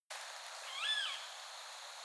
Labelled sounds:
Golden-tailed Woodpecker (Campethera abingoni)
- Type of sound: call
- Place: KimbozaForestReserve_ArtificalPoint_visit_covered_entire_forest_(222-403m)_Tanzania, Tanzania
- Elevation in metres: 340
- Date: 2021-08-06 07:02